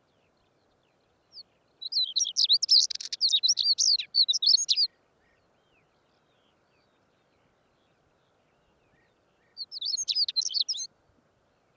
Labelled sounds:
Siberian Stonechat (Saxicola maurus)
- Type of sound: song